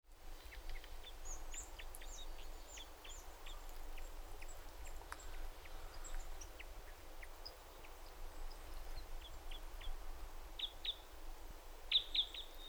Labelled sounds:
Red Crossbill (Loxia curvirostra)
- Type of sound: call, flight call, song, chitter call, excitement call, quiet song
- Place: Gmina Iłowo-Osada, mławski, mazowieckie, Poland
- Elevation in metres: 160
- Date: 2017-01-24 11:00